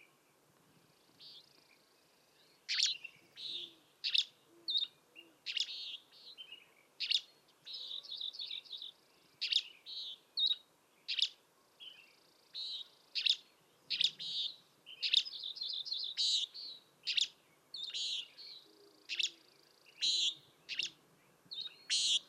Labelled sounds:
Black-throated Grey Warbler (Setophaga nigrescens)
- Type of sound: dawn song